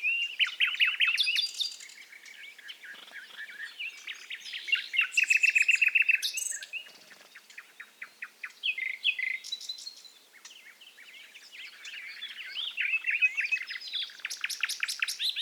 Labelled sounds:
Common Nightingale (Luscinia megarhynchos)
- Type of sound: song